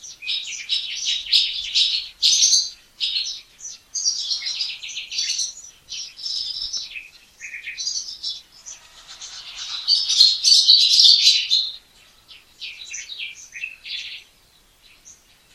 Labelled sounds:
Barn Swallow (Hirundo rustica)